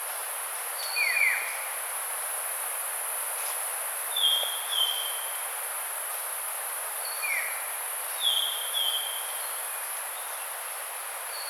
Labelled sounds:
Waller's Starling (Onychognathus walleri)
- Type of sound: song
- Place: Vikongwa camp and general area, Ndundulu, Udzungwa Mts, Tanzania
- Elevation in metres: 1400
- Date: 2018-11-04 08:21